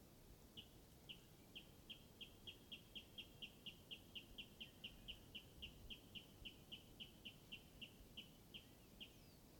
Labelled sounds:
Water Rail (Rallus aquaticus)
- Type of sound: song
- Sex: male
- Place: Lahemaa National Park (near Kasispea), Harju maakond, Estonia
- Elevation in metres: 0
- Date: 2021-06-29 22:30